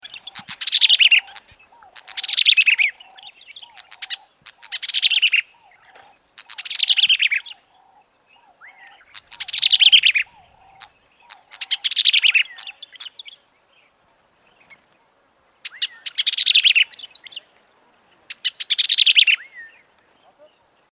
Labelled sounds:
Boran Cisticola (Cisticola bodessa)
- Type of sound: song
- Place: Buduluk, Oromia, Ethiopia
- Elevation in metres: 1500
- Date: 2015-12-21